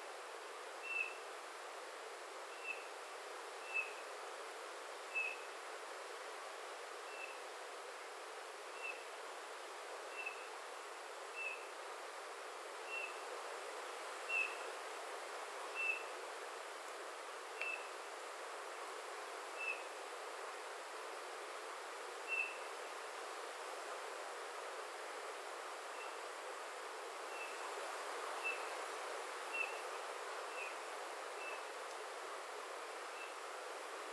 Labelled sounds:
Eurasian Bullfinch (Pyrrhula pyrrhula)
- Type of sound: call